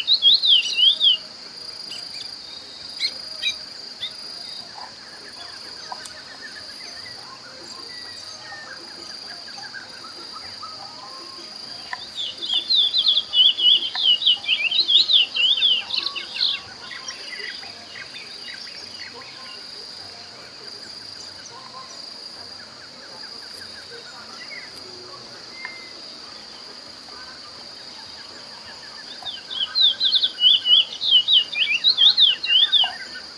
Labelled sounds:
Chestnut-bellied Seed Finch (Sporophila angolensis)
- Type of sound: song